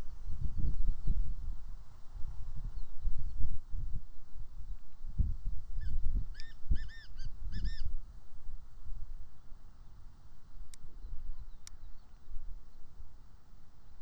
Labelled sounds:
Black Francolin (Francolinus francolinus)
- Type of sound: song